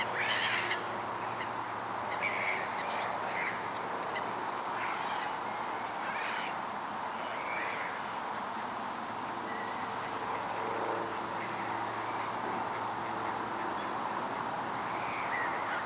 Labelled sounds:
Black-headed Gull (Chroicocephalus ridibundus)